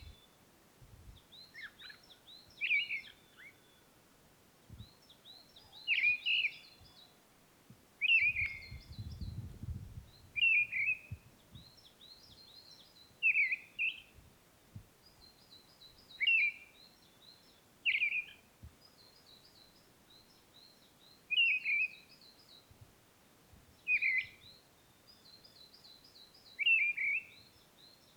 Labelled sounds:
Mistle Thrush (Turdus viscivorus)
- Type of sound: song